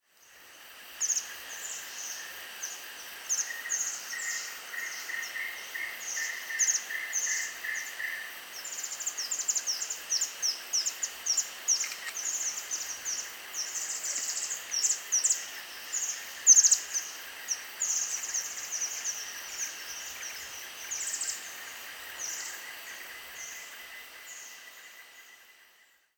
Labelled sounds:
Pygmy White-eye (Heleia squamifrons)
- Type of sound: call
- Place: Borneo Highlands Resort, Sarawak, Malaysia
- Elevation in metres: 1000
- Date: 2018-06-28 17:30